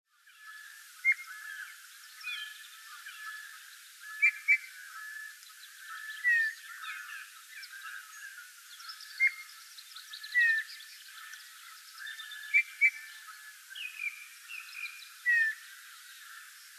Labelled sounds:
Eurasian Bullfinch (Pyrrhula pyrrhula)
- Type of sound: call, song
- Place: Saunja, Noarootsi Parish, Lääne maakond, Estonia
- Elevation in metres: 0
- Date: 2017-03-29 09:38
- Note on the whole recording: Amplified. Recorded from webcam White-tailed eagle (Merikotkas) Saunja bay, Lääne County, Estonia